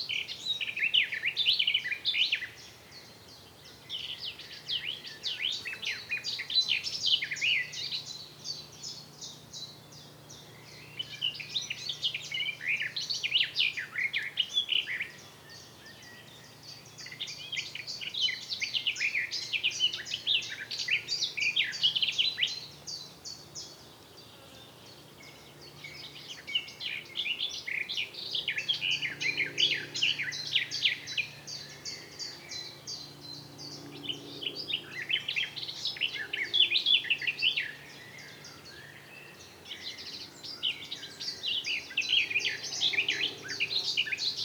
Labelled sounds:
Garden Warbler (Sylvia borin)
- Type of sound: song